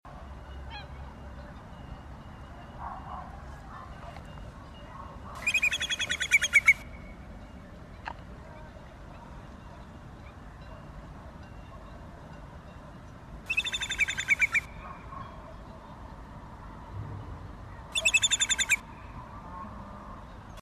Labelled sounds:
Eurasian Whimbrel (Numenius phaeopus)
- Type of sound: call
- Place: Paul de Lagos, Lagos, Faro, Portugal
- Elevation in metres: 30
- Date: 2019-08-27 20:18